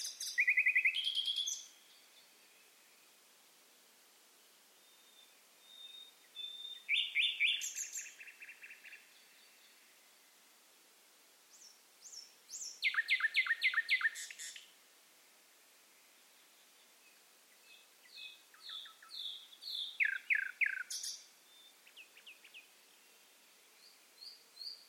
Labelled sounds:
Common Nightingale (Luscinia megarhynchos)
- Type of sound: song